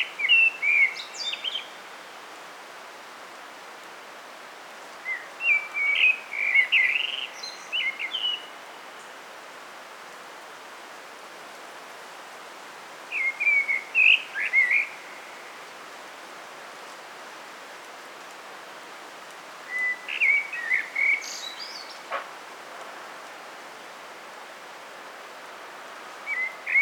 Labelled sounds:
Common Blackbird (Turdus merula)
- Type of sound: song